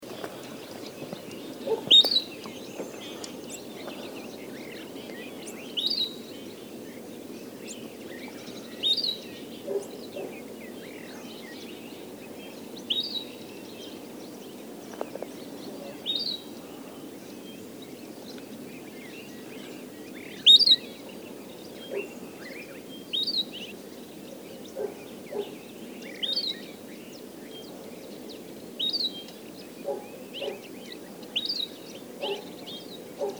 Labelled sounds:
Sombre Greenbul (Andropadus importunus)
- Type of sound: call
- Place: Gustav Klingbiel, Lydenburg, Mpumalanga, South Africa
- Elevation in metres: 1500
- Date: 2016-02-24 08:00